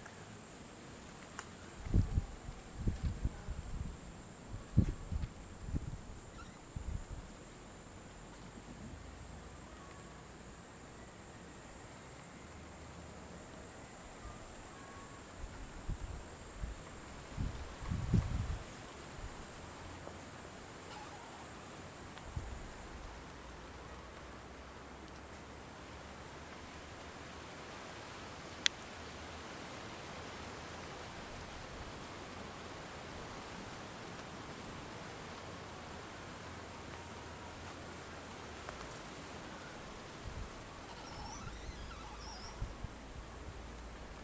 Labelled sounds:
Ochre-lored Flatbill (Tolmomyias flaviventris)
- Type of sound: song